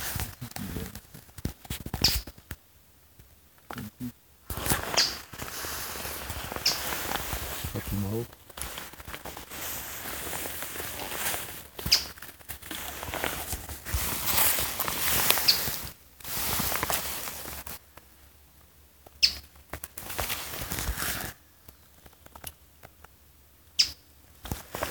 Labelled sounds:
Ash-colored Tapaculo (Myornis senilis)
- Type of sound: call
- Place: La Calera, Cundinamarca, Colombia
- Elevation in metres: 2900
- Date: 2016-10-11 07:24